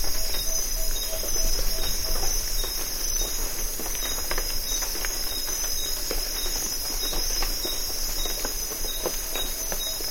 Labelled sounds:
Tawny-bellied Screech Owl (Megascops watsonii)
- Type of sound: song